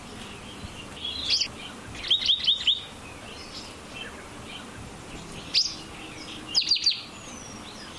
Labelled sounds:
Cape Wagtail (Motacilla capensis)
- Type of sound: call
- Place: Grahamstown, Western District, Eastern Cape, South Africa
- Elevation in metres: 600
- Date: 2015-03-30 15:00
- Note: Whistles and trills of a Cape Wagtail sitting on a roof